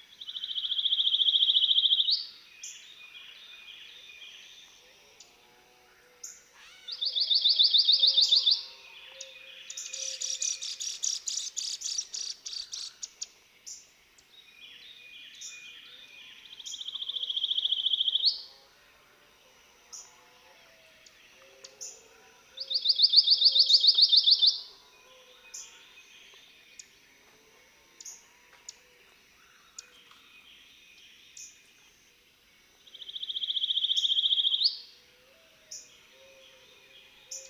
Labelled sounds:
Pine Warbler (Setophaga pinus)